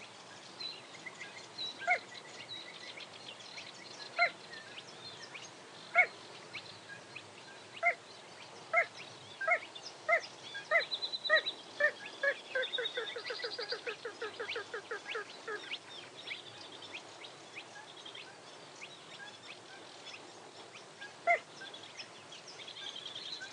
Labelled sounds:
Little Crake (Zapornia parva)
- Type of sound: song